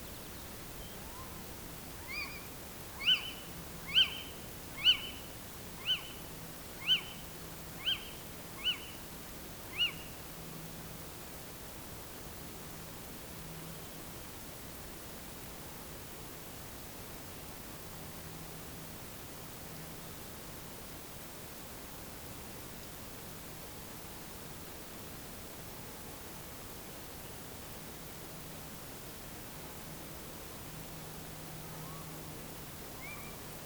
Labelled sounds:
Little Owl (Athene noctua)
- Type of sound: call, song
- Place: Chavenay, Yvelines, Île-de-France, France
- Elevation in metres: 80
- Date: 2020-04-02 03:00